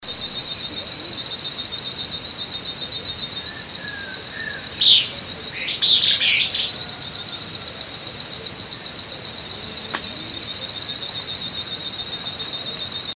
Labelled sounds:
Pacific Elaenia (Myiopagis subplacens)
- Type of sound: call
- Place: Azuay: upper Yunguilla Valley, Ecuador
- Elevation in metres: 1650
- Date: 1998-11-16 06:41